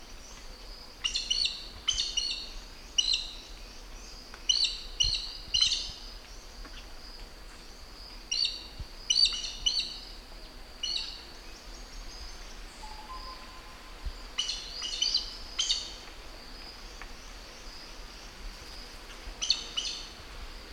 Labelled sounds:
Black-necked Aracari (Pteroglossus aracari)
- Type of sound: call
- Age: adult
- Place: Trilha Mata da Lagoa - Carajás, Parauapebas-PA, Pará, Brazil
- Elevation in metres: 700
- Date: 2018-06-23 08:28